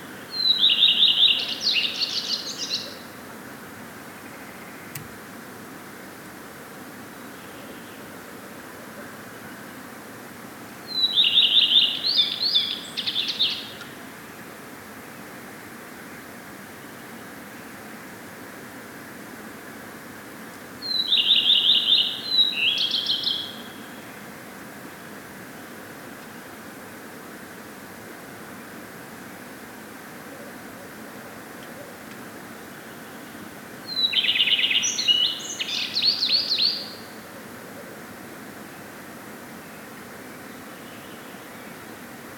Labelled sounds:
Common Redstart (Phoenicurus phoenicurus)
- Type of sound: song